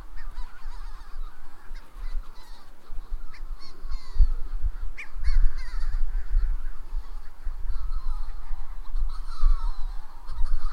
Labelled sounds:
Manx Shearwater (Puffinus puffinus)